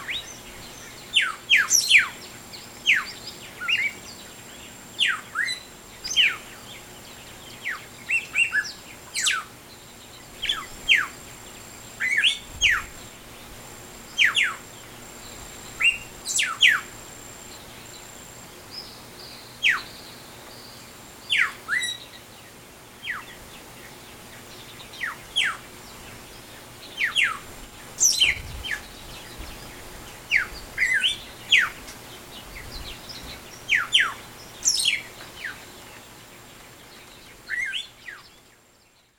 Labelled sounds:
Pearly-eyed Thrasher (Margarops fuscatus)
- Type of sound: song